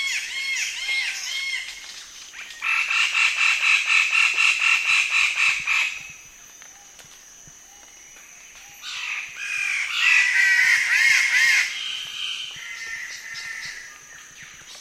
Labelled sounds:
Standardwing (Semioptera wallacii)